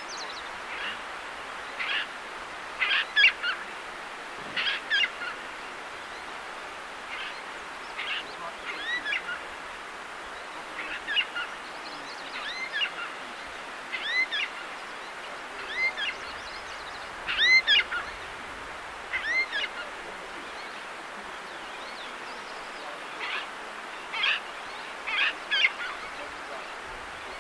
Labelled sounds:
Szechenyi's Monal-Partridge (Tetraophasis szechenyii)
- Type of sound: call